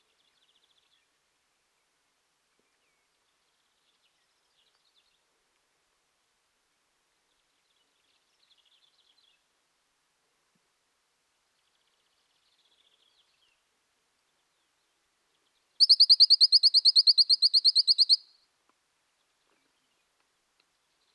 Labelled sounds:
Pleske's Ground Jay (Podoces pleskei)